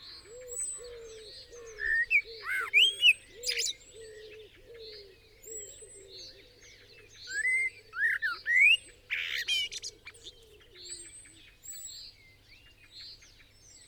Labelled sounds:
Common Blackbird (Turdus merula)